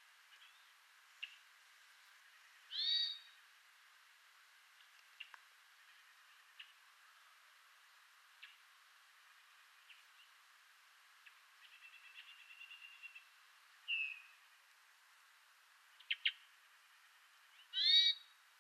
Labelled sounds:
Hermit Thrush (Catharus guttatus)